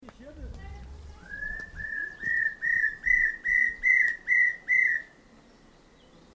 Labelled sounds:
Large Hawk-Cuckoo (Hierococcyx sparverioides)
- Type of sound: song
- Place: Baihuashan, Beijing, Beijing Shi, China
- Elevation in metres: 1500
- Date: 2022-06-03 10:00
- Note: Zoom H5 + ntg5